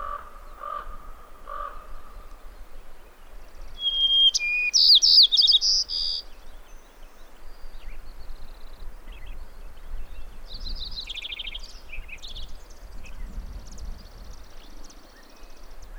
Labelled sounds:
White-crowned Sparrow (Zonotrichia leucophrys)
- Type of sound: song